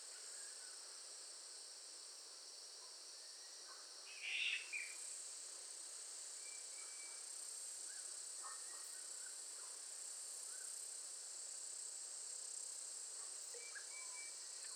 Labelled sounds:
Brown Fish Owl (Ketupa zeylonensis)
- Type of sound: Distraction display / agitation calls